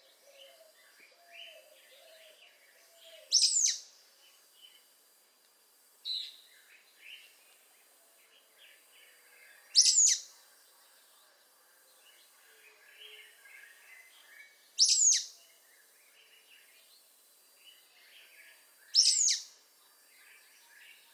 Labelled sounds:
Sulphur-bellied Flycatcher (Myiodynastes luteiventris)
- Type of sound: call